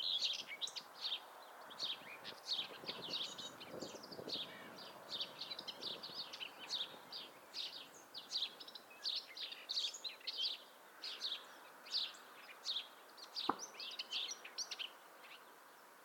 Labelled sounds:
Common Whitethroat (Curruca communis)
- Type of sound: song